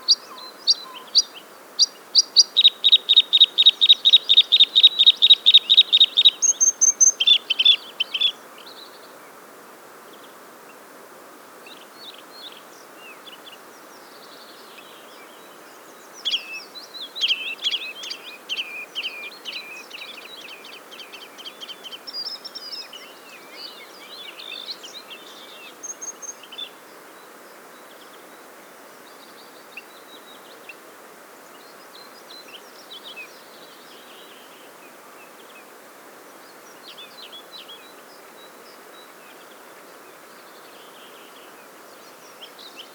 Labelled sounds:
Bluethroat (Luscinia svecica)
- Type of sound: song